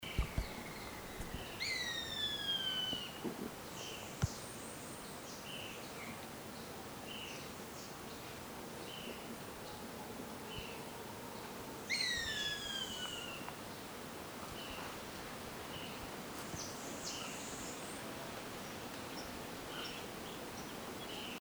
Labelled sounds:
Grey-lined Hawk (Buteo nitidus)
- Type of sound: call
- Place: Peru Campo Verde, Tumbes, Peru
- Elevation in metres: 580
- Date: 2009-06-17 10:15